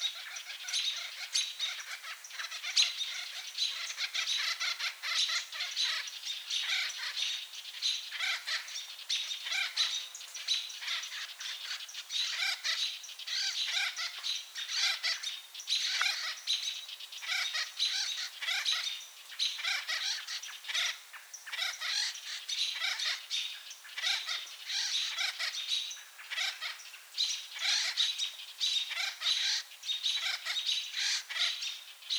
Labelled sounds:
American Robin (Turdus migratorius)
- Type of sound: alarm call